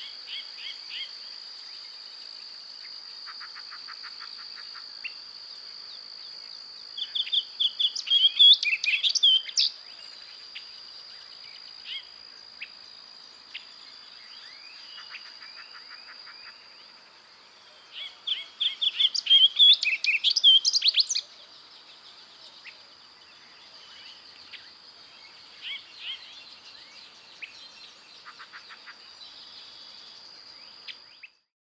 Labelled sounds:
Orchard Oriole (Icterus spurius)
- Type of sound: song